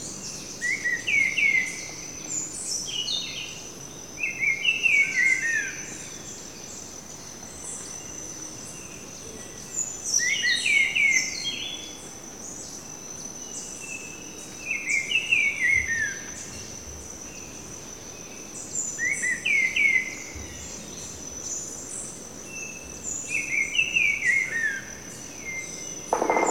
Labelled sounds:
Slate-colored Grosbeak (Saltator grossus)
- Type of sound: song